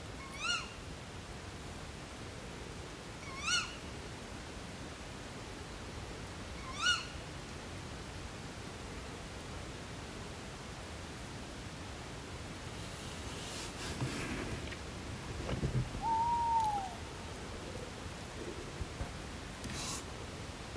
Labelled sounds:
Tawny Owl (Strix aluco)
- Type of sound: call, duet, song
- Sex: female, male
- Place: Tallulah Cottage, Newlyn, Cornwall, England, United Kingdom
- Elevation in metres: 110
- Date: 2022-08-20 04:00
- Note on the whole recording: Edited in Audacity. Trimmed/high-pass-filter/normalised -3 decibels male and female calling outside our accommodation. up to 4 individuals had been heard from about 20:12 onwards for about an hour. Possibly young from this year practicing?